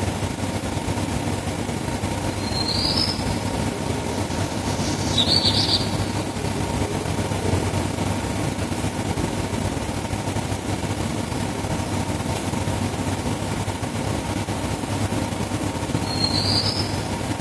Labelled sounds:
Black Redstart (Phoenicurus ochruros)
- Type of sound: song